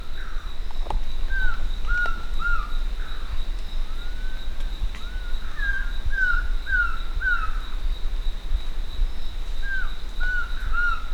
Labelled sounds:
Black-throated Trogon (Trogon rufus)
- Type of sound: call, song
- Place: Macarani, Bahia, Brazil
- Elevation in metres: 320
- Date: 2016-09-27 11:00